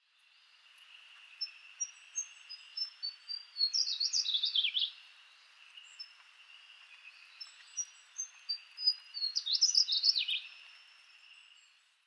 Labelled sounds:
Slaty-bellied Tesia (Tesia olivea)
- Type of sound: song
- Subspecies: chiangmaiensis
- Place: Yot Nam Mo-Tor Sip, forest north of Ban Namngart, Xiangkhouang, Laos
- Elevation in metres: 2000
- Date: 2023-02-12 06:20